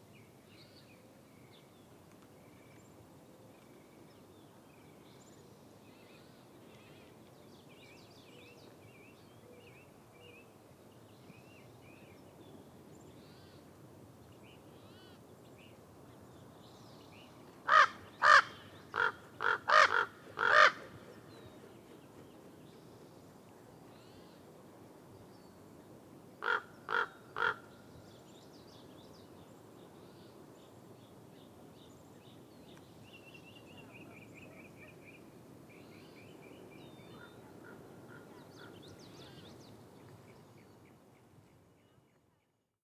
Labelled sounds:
Northern Raven (Corvus corax)
- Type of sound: call